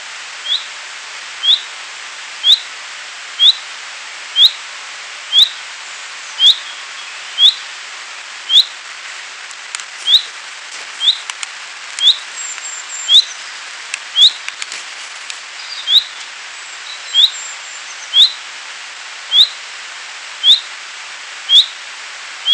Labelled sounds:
Common Chaffinch (Fringilla coelebs)
- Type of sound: call